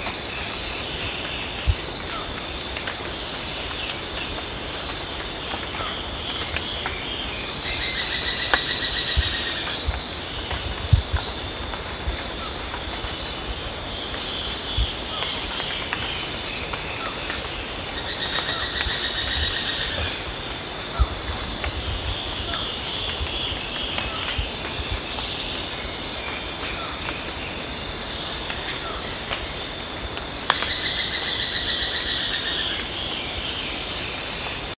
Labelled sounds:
Rufous-tailed Foliage-gleaner (Anabacerthia ruficaudata)
- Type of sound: song